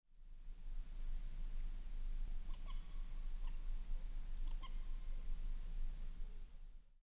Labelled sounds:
Common Moorhen (Gallinula chloropus)
- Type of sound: flight call, nocturnal flight call
- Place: Akcja Siemianowka Bird Ringing Station (near Siemianowka), Podlaskie Voivodeship, Poland
- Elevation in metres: 150
- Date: 2020-10-31 04:00